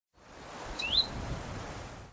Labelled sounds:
Western Bonelli's Warbler (Phylloscopus bonelli)
- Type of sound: call
- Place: Tarifa, Spain
- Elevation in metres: 30
- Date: 2013-03-27